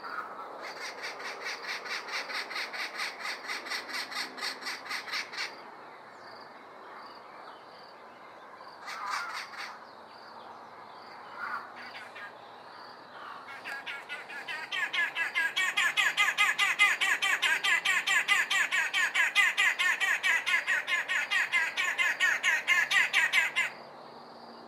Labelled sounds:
Arrow-marked Babbler (Turdoides jardineii)
- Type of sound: call